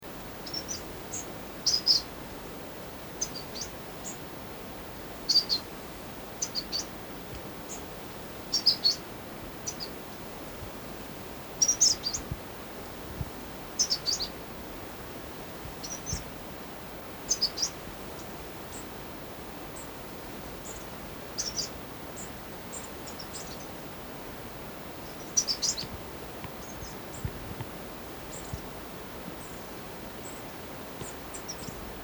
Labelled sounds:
Kolombangara Leaf Warbler (Phylloscopus amoenus)
- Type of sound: song
- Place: summit, Kolombangara, Solomon Islands
- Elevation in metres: 1580